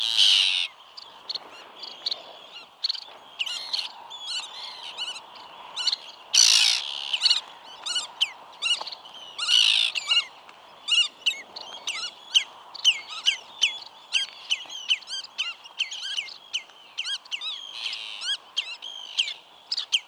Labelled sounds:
Arctic Tern (Sterna paradisaea)
- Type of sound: alarm call, call, flight call
- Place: Rif, Iceland
- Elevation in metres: 10
- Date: 2018-07-17 18:00